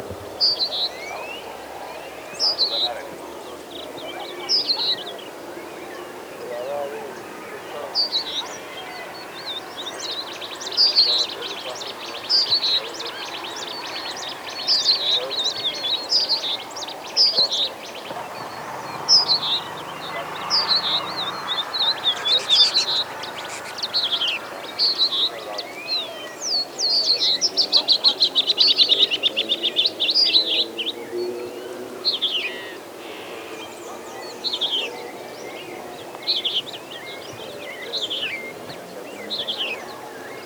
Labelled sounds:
Grey-crowned Yellowthroat (Geothlypis poliocephala)
- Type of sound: call, song
- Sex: female, male
- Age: adult
- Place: San Juan, Santa Bárbara, Heredia, Costa Rica
- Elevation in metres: 1100
- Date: 2024-02-17 06:30